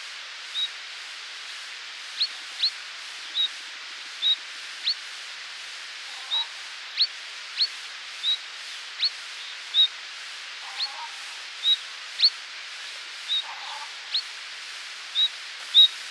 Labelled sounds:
Crimson-fronted Cardinal (Paroaria baeri)
- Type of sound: dawn song